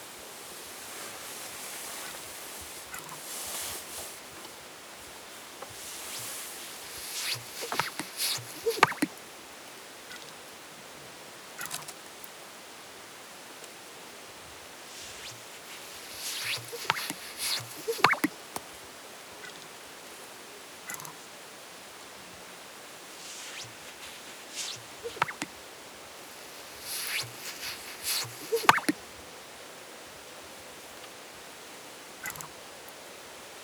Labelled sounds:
Sage Grouse (Centrocercus urophasianus)